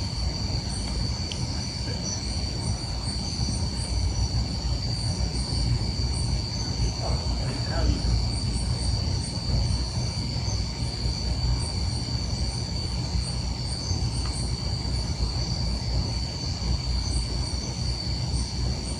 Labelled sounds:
Philippine Eagle-Owl (Bubo philippensis)
- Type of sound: call